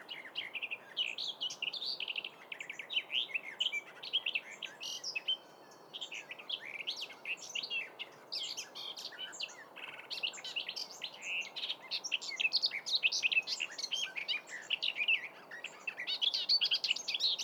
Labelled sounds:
Garden Warbler (Sylvia borin)
- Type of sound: song